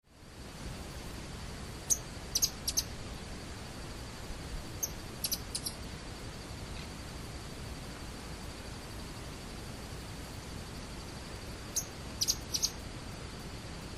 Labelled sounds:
White-crested Tyrannulet (Serpophaga subcristata)
- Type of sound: call
- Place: Banhado do Maçarico region, Rio Grande, Rio Grande do Sul, Brazil
- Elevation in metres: 8
- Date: 2011-06-18 9:00
- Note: After playback; in bushes amidst grasslands and wetlands